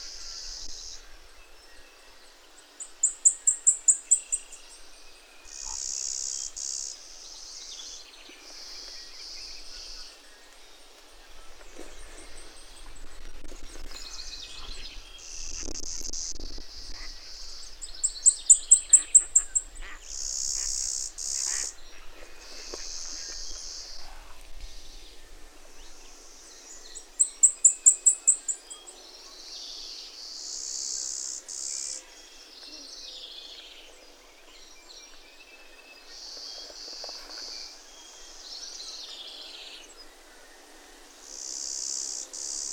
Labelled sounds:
Blackpoll Warbler (Setophaga striata)
- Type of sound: song